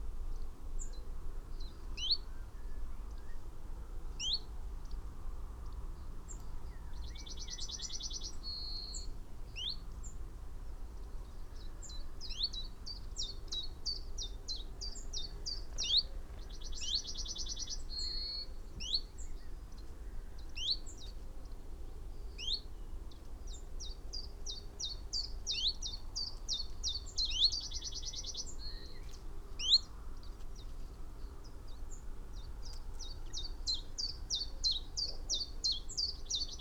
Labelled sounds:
Common Chiffchaff (Phylloscopus collybita)